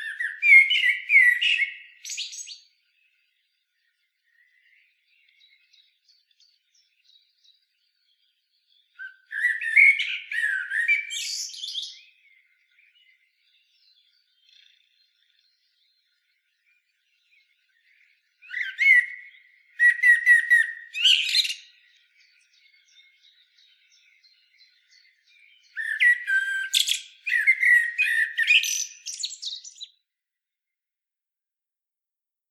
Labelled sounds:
Common Blackbird (Turdus merula)
- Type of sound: song